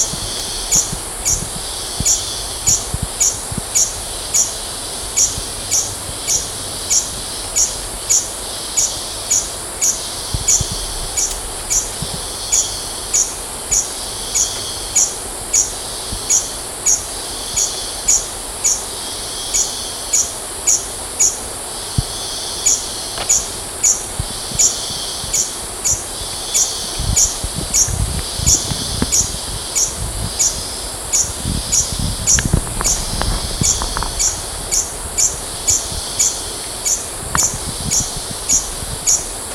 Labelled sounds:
Long-billed Hermit (Phaethornis longirostris)
- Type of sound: song